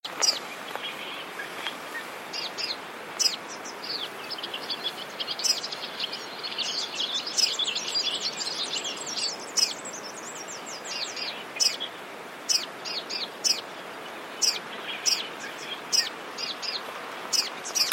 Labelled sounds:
Orange-breasted Sunbird (Anthobaphes violacea)
- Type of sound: call
- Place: Greater Hermanus (near Rooi-Els), Overberg District Municipality, Western Cape, South Africa
- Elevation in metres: 20
- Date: 2014-07-23 12:30
- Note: Bird seen calling from the top of a small shrub